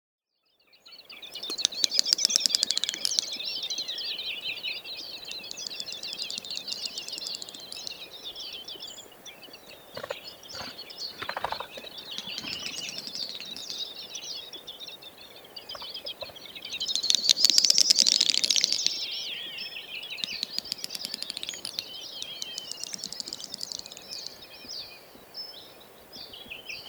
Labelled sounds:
Great Snipe (Gallinago media)
- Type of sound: lekking display male
- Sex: male
- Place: Rindal, Møre og Romsdal, Norway
- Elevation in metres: 420
- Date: 2016-06-01 02:20